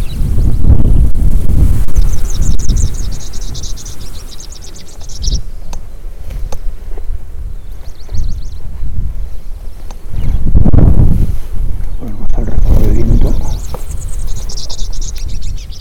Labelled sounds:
Greater Yellow Finch (Sicalis auriventris)
- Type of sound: song